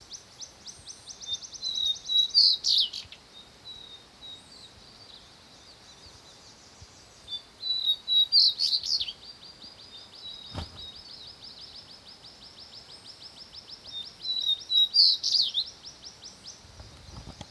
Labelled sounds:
White-bellied Redstart (Luscinia phaenicuroides)
- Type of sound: song
- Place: Qinyuan, Shanxi, China
- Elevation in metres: 30
- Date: 2022-06-10 10:00